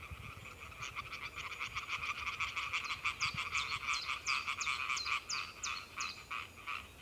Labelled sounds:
Hyla intermedia
- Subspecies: perrini
- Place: Pordenone, Provincia di Pordenone, Friuli-Venezia Giulia, Italy
- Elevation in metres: 20
- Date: 2024-04-05 11:15